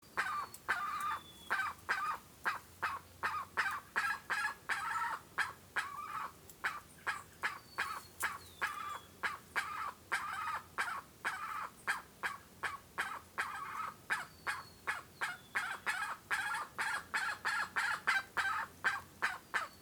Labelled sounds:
Andean Guan (Penelope montagnii)
- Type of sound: alarm call, call
- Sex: female
- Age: adult
- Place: Tabio, Cundinamarca, Colombia
- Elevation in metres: 2821
- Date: 2019-10-15 09:00
- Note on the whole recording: A female in a nest incubating her eggs was observed in the Colombian highland Andean forest. The female was alarmed and made noisy vocalizations while was moving between nearby branches of Cavendishia bracteata and Miconia squamulosa shrubs in the undergrowth forest. The site presented slopes with a high degree of inclination (> 30)